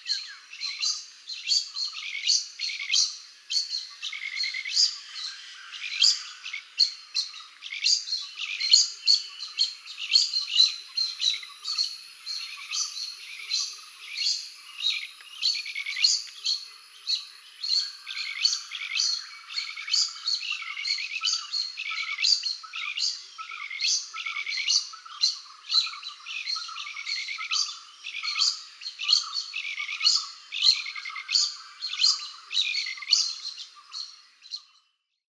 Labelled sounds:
Rufous Babbler (Argya subrufa)
- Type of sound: call